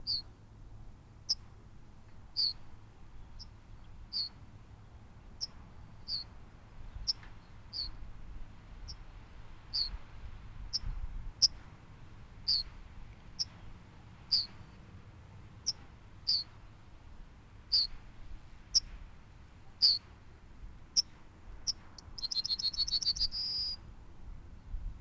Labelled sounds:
Corn Bunting (Emberiza calandra)
- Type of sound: call, imitation, song
- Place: Slag heap of Buštěhrad, Kladno District, Central Bohemian Region, Czech Republic
- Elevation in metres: 360
- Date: 2012-04-26 11:00
- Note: An aberrant Corn bunting that imitated Yellowhammer. On this recording, the Corn bunting produces a long series of calls that are typical for Yellowhammer followed by imitation of Yellowhammer song. An article about this bird is to appear in Sylvia, the Journal of the Czech Society for Ornithology